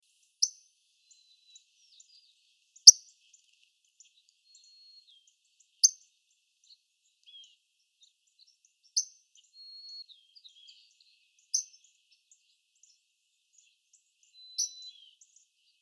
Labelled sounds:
Pyrrhuloxia (Cardinalis sinuatus)
- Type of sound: call
- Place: Brady, McCulloch County, Texas, United States
- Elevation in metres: 550
- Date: 2015-11-03 08:00
- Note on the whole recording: Perched in Juniper adjacent to lake. Probably several in the area. Mixed together with NOCA's